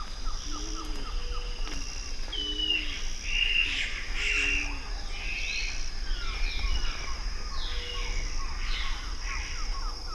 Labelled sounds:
Black-spotted Bare-eye (Phlegopsis nigromaculata)
- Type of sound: song
- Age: adult
- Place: Area Protegida y Reserva Natural Aquicuana, Bolivia
- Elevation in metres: 140
- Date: 2021-08-18 07:11